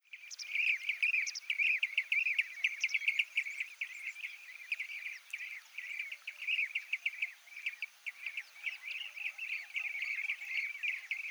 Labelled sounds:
Blue-cheeked Bee-eater (Merops persicus)
- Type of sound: call
- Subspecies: chrysocercus
- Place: Gamadji Sare, Podor, Senegal
- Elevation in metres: 10
- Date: 2018-10-05 07:35
- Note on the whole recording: Several birds (ad. and juv.) at a colony